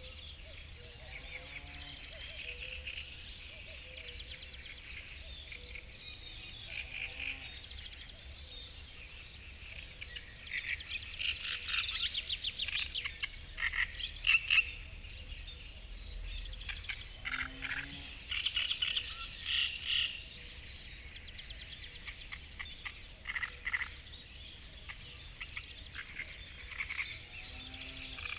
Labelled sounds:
Marsh Frog (Pelophylax ridibundus)
- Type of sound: advertisement call